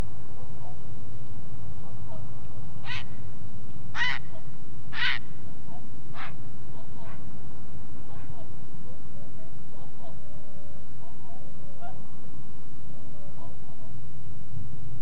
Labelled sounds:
Grey Heron (Ardea cinerea)
- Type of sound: flight call
- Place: Carne, Wexford, County Wexford, Ireland
- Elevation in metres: 0
- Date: 2022-12-12 08:00